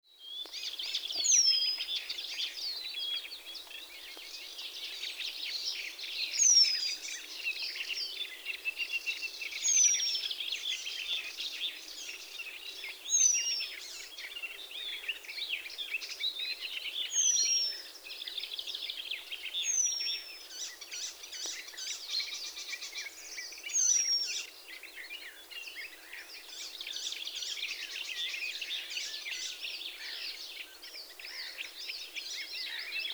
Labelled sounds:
Eurasian Penduline Tit (Remiz pendulinus)
- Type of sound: call
- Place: Hornborgasjön, Västra Götaland, Sweden
- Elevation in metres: 120
- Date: 1979-06-05 00:00
- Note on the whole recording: the recording is increased by 9 db